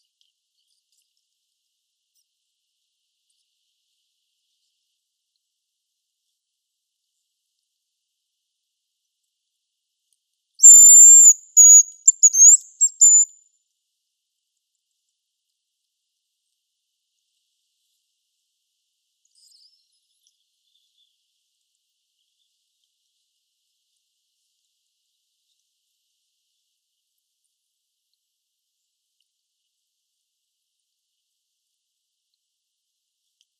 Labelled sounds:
Hazel Grouse (Tetrastes bonasia)
- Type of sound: song